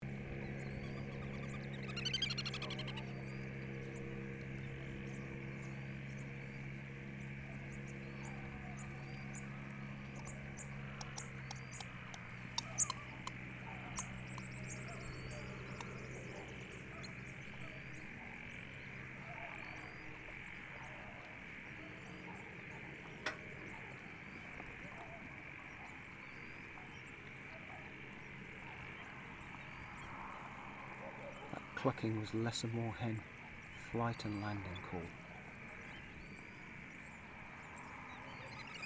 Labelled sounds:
Lesser Moorhen (Paragallinula angulata)
- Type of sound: call, flight call
- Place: Maputo, Marracuene, Cidade de Maputo, Mozambique
- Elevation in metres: 0
- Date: 2018-03-11 06:30
- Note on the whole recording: This is partly a mystery call. The opening call was delivered by a Lesser Moorhen which flew and landed giving the call on the recording as it landed and then a series of clucks afterwards. It sounds very like a Little Grebe but it was definitely a Lesser Moorhen. I then had two further phrases delivered from the same area of flooded vegetation but coudlnt see the bird - but there was however a Little Grebe in sight about 30yds away. On the spectro the calls look identical to me so I think theyre all L Moorhens. Listening to the opening call it does sound very like a Little Grebe but is discernibly different. I would value comments